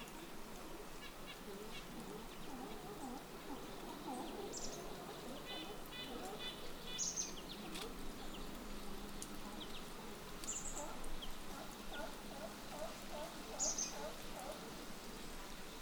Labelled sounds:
Chestnut-backed Chickadee (Poecile rufescens)
- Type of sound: call